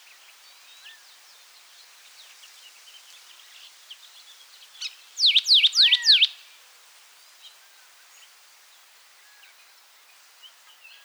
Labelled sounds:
Canyon Towhee (Melozone fusca)
- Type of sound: song